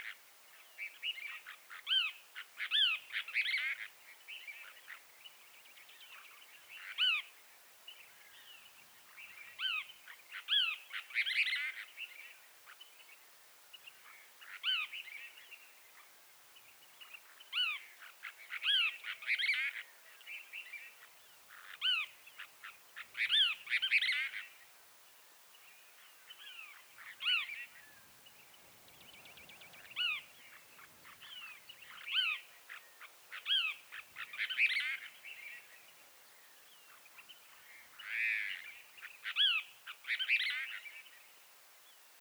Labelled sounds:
Cassin's Kingbird (Tyrannus vociferans)
- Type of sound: dawn song